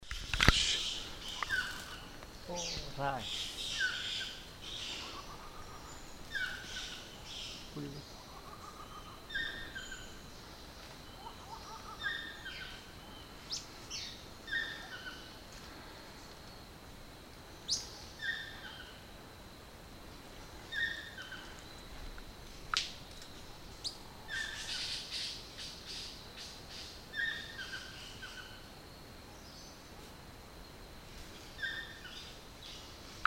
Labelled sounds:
Yellow-throated Toucan (Ramphastos ambiguus)
- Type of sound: song
- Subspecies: swainsonii
- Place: Parque Nacional Patuca, Las Marías Abajo forest patch, Olancho, Honduras
- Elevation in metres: 340
- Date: 2014-04-17 06:00
- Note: Although not seen, this same individual or another was seen at this locality the following day. Habitat is tropical rain forest